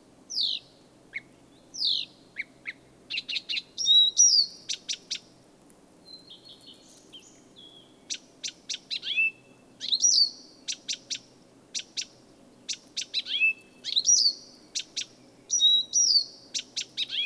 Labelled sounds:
Blyth's Reed Warbler (Acrocephalus dumetorum)